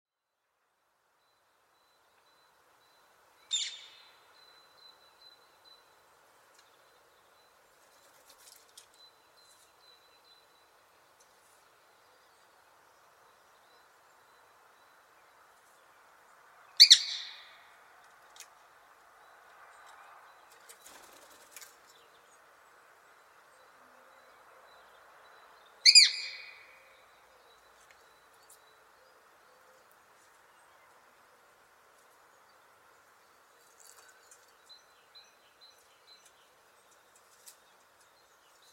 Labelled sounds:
Rose-ringed Parakeet (Psittacula krameri)
- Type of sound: call, flight call
- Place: Langgewann, Heidelberg, Baden-Württemberg, DE (49.422, 8.678), Germany
- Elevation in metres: 110
- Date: 2021-03-21 08:13
- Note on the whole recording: Feeding